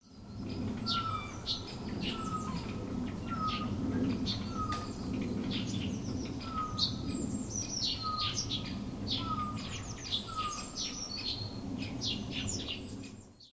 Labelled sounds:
Eurasian Jay (Garrulus glandarius)
- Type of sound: imitation
- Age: adult
- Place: Dresden, Sachsen, Germany
- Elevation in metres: 260
- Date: 2023-02-05 10:34
- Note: Probably a Jay that imitates a Eurasian Pygmy Owl. Eurasian Pygmy Owl had been recorded and heard at that location in December, January and February quite often, so it is suspected that this is an imitation of that species